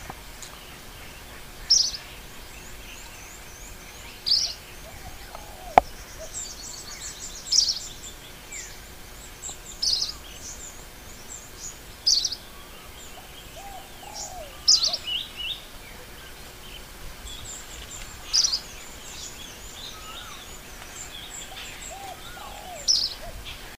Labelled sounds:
Two-barred Warbler (Phylloscopus plumbeitarsus)
- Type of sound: call